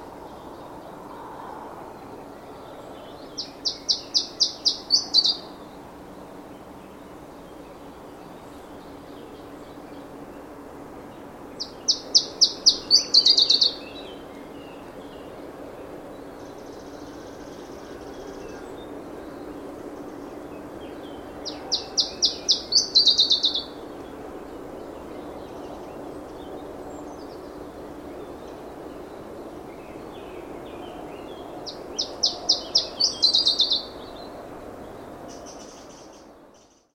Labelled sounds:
Iberian Chiffchaff (Phylloscopus ibericus)
- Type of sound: song